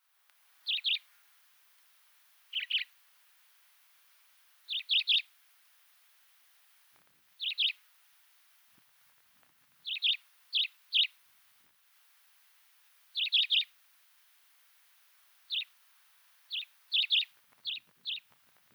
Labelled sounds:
Sahel Bush Sparrow (Gymnoris dentata)
- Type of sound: call, song
- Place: Lompoul, Louga Region, Senegal
- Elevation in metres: 20
- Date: 2017-12-27 10:30